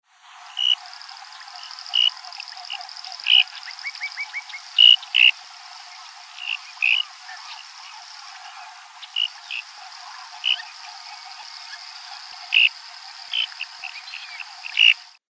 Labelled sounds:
Silver Teal (Spatula versicolor)
- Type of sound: call
- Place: Saladillo, Buenos Aires, Argentina